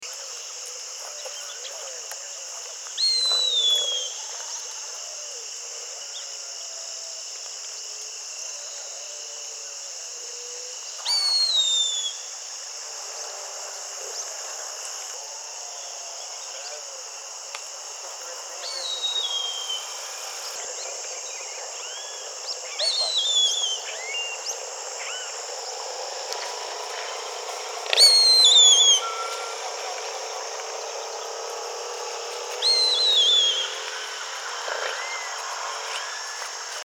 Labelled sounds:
Short-tailed Hawk (Buteo brachyurus)
- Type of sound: call
- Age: juvenile
- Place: Bellavista, San Martin, Peru
- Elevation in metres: 340
- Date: 2013-09-20 09:04
- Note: Recently fledged juvenile, id by BirdingPeru group. Highpass 300Hz, volume up, intervals shorter